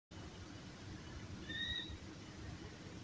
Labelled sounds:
Little Grebe (Tachybaptus ruficollis)
- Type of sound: nocturnal flight call
- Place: Arrondissement de Chartres (near Saint-Prest), Eure-et-Loir, Centre-Val de Loire, France
- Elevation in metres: 130
- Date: 2022-04-17 02:05
- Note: Individu remontant vers le nord (probablement Scandinavie) de